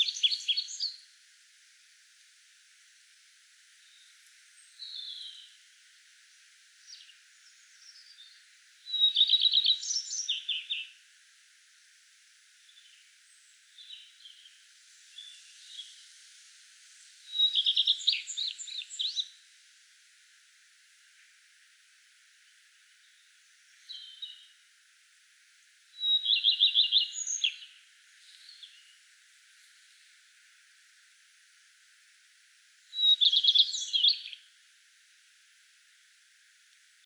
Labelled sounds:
Common Redstart (Phoenicurus phoenicurus)
- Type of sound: song